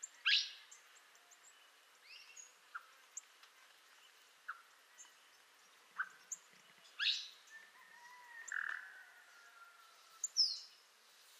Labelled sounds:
Blue Mockingbird (Melanotis caerulescens)
- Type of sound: song